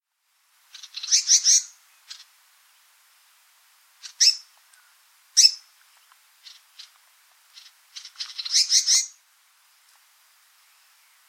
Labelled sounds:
Blue-mantled Crested Flycatcher (Trochocercus cyanomelas)
- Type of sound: call
- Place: Kowie River valley, Bathurst District, Eastern Cape, South Africa
- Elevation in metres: 110
- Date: 2019-07-15 17:05